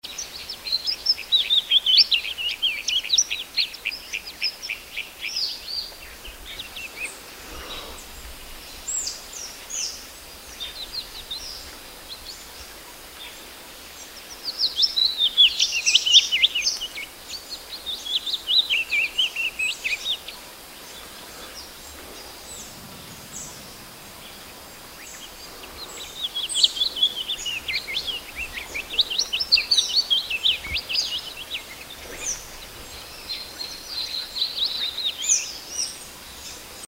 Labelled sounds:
Willow Warbler (Phylloscopus trochilus)
- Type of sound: song
- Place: Mount Cameroon, Cameroon
- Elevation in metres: 1500
- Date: 2012-03-27